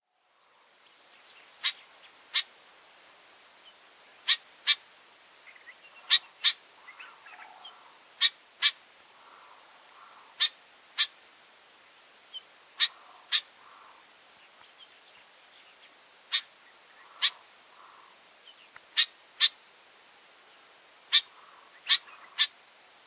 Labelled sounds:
Familiar Chat (Oenanthe familiaris)
- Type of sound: alarm call
- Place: Karoo Gariep Nature Reserve, Hanover, Northern Cape, South Africa
- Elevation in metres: 1300
- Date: 2020-10-18 06:00
- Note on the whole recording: Calling from a rocky, bushy patch in the Karoo